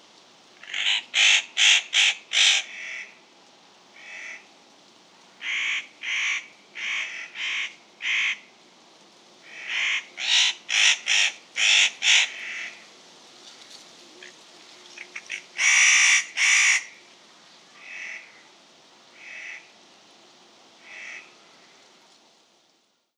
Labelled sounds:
Spotted Nutcracker (Nucifraga caryocatactes)
- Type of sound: call